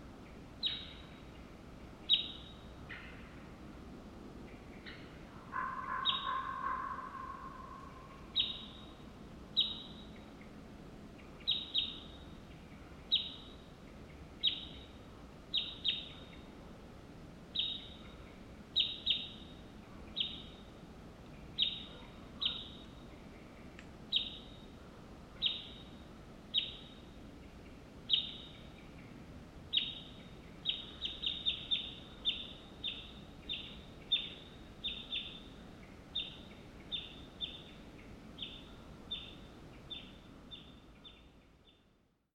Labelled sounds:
Parrot Crossbill (Loxia pytyopsittacus)